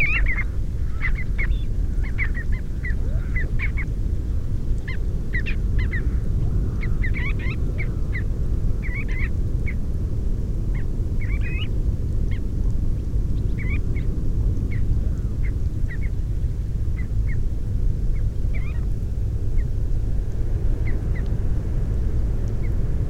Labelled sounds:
Red Knot (Calidris canutus)
- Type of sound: flight call